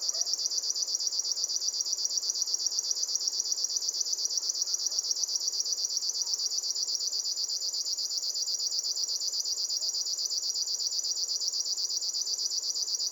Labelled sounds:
River Warbler (Locustella fluviatilis)
- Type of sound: song